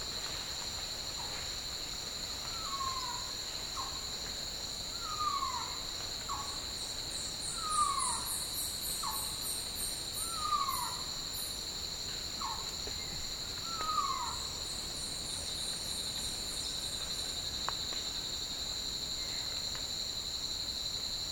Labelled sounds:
Pavonine Quetzal (Pharomachrus pavoninus)